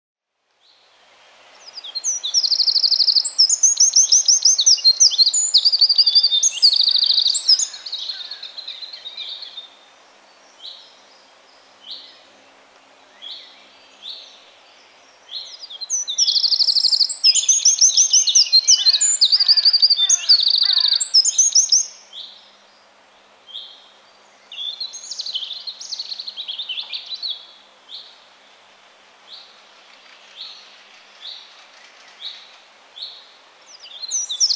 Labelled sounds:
Eurasian Wren (Troglodytes troglodytes)
- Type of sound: song
- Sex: male
- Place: Suvisaaristo, Espoo, Uusimaa, Finland
- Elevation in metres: 10
- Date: 2014-06-15 09:00
- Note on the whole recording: Bird singing in tree in typical forest habitat